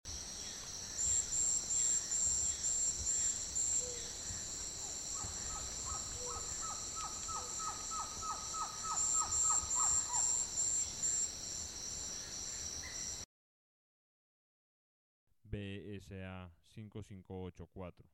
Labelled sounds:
Spangled Cotinga (Cotinga cayana)
- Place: PNN Chiribiquete, cunaré- Amú, Colombia
- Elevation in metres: 350
- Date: 2001-01-02